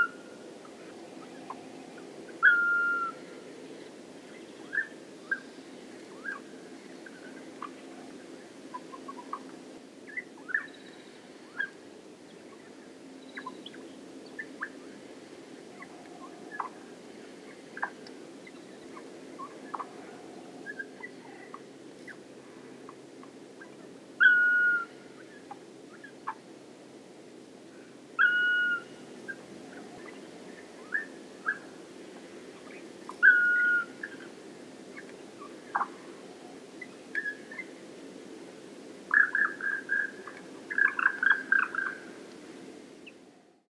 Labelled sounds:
Black Woodpecker (Dryocopus martius)